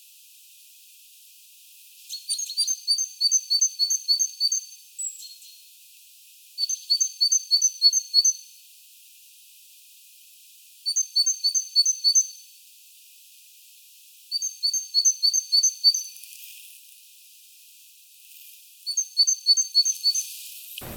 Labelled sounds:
Great Tit (Parus major)
- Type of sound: song